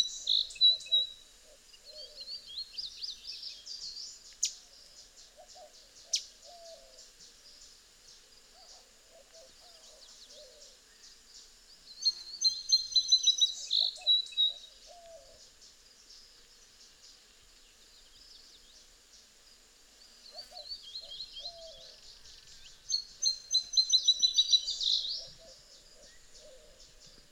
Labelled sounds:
Song Sparrow (Melospiza melodia)
- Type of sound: song